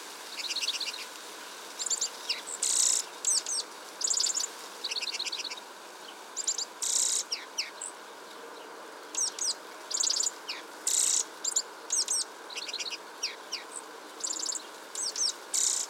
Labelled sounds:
Dark-eyed Junco (Junco hyemalis)
- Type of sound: song